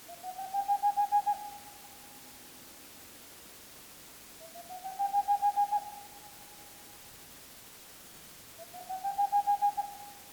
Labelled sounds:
Boreal Owl (Aegolius funereus)
- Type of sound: song